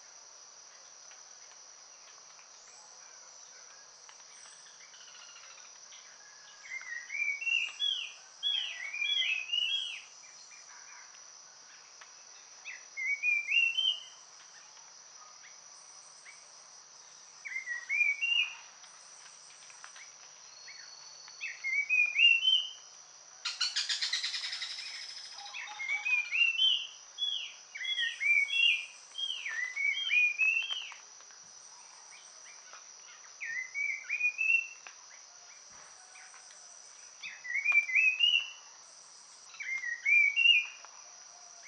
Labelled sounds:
Sulawesi Babbler (Pellorneum celebense)
- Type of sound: song